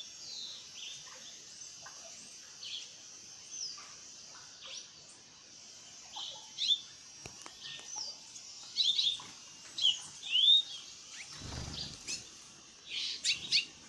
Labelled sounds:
Thick-billed Euphonia (Euphonia laniirostris)